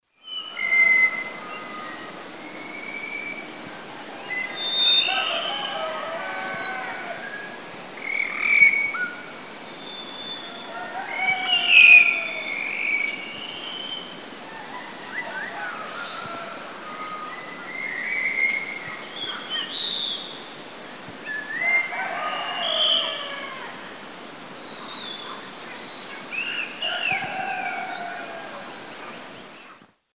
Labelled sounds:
Taiwan Whistling Thrush (Myophonus insularis)
- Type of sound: song
- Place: Tianshang Shan Hiking Trail, Tucheng City, Taipei County, Taiwan
- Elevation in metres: 250
- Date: 2009-05-03 05:00